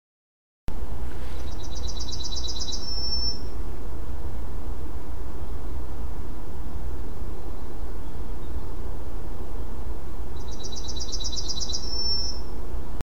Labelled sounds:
Yellowhammer (Emberiza citrinella)
- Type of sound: song
- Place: Ede, Ede, Gelderland, Netherlands
- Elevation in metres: 30
- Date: 2014-07-18 07:00